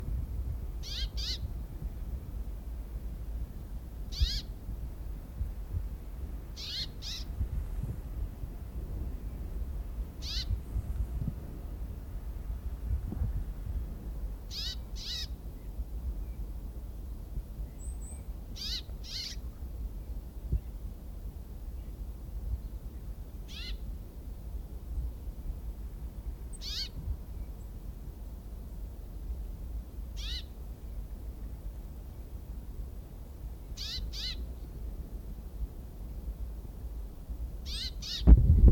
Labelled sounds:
Brambling (Fringilla montifringilla)
- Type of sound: call
- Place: Herdlevær, Øygarden, Hordaland, Norway
- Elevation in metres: 10
- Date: 2020-10-27 09:30